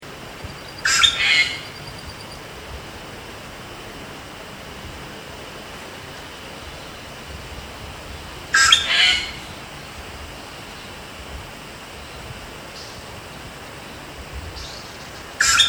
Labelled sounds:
Bornean Treepie (Dendrocitta cinerascens)
- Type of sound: song
- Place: Mount Kinabalu, Sabah, Borneo, Malaysia